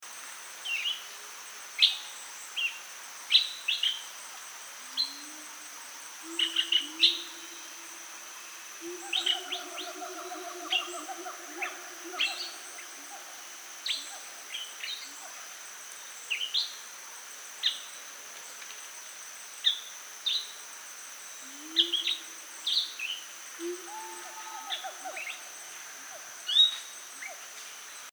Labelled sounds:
Black-and-white Bulbul (Microtarsus melanoleucos)
- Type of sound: call
- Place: Taman Negara: Merapoh entrance road, Pahang, Malaysia
- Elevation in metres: 180
- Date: 2016-08-23 13:52